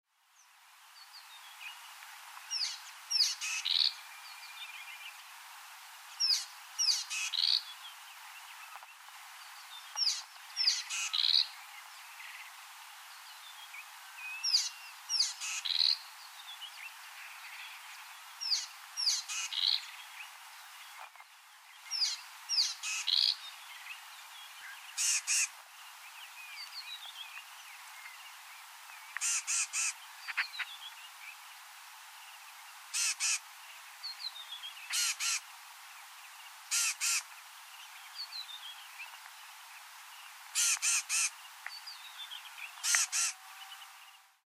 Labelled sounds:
Rattling Cisticola (Cisticola chiniana)
- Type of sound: song
- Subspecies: victoria
- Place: Gembe Hills, Kenya
- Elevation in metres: 1550
- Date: 2017-11-28 08:30